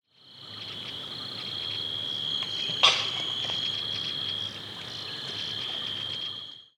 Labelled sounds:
Black-tailed Nativehen (Tribonyx ventralis)
- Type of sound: call
- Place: Mount Wood Homestead area, Sturt NP, New South Wales, Australia
- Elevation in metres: 130
- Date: 2020-08-28 19:00